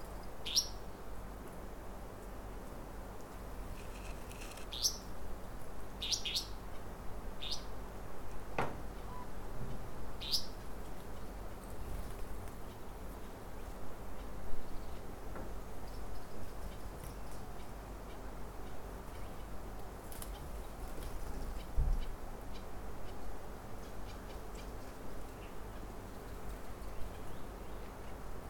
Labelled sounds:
Paperbark Flycatcher (Myiagra nana)